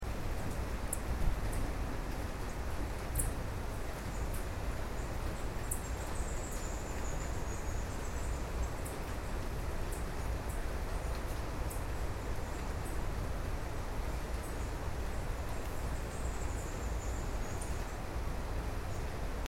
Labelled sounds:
Chestnut-breasted Coronet (Boissonneaua matthewsii)
- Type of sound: call
- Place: Guango lodge, Napo, Ecuador
- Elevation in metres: 2700
- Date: 2009-08-25 15:45